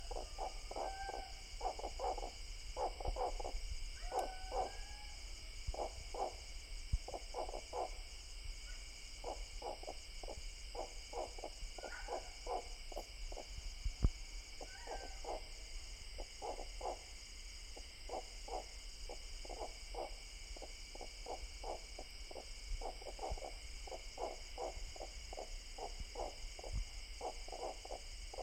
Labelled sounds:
Rote Boobook (Ninox rotiensis)
- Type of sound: song
- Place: Bolatena, Roti, Indonesia
- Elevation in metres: 20
- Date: 2009-08-10 20:00